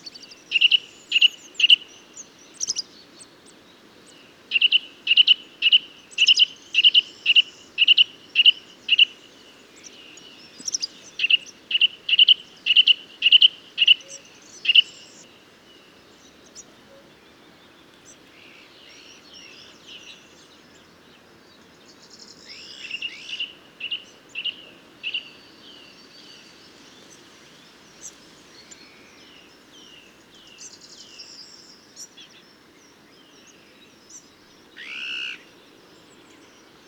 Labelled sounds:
Eurasian Nuthatch (Sitta europaea)
- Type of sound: call